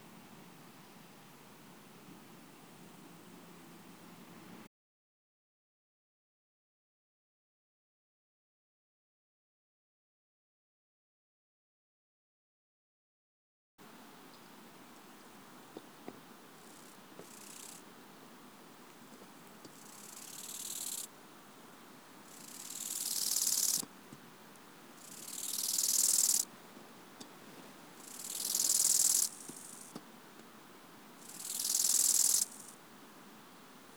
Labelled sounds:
Eisentraut's Bow-winged Grasshopper (Chorthippus eisentrauti)
- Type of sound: calling song